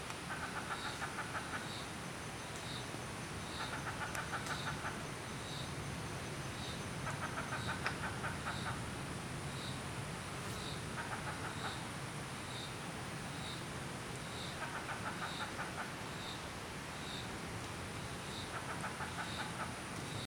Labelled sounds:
Elegant Trogon (Trogon elegans)
- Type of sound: song
- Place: Parque Deininger, La Libertad, El Salvador
- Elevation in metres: 130
- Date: 2015-10-09 14:30